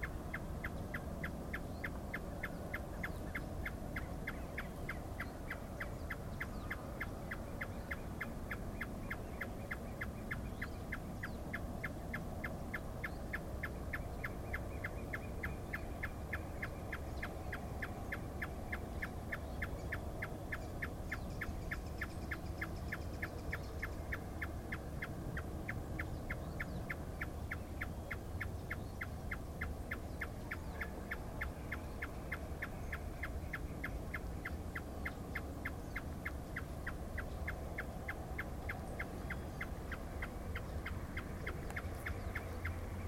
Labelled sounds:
Marsh Tapaculo (Scytalopus iraiensis)
- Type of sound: song